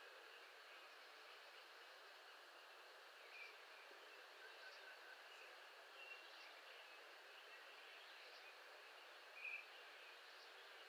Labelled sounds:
Vermilion Flycatcher (Pyrocephalus obscurus)
- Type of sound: dawn song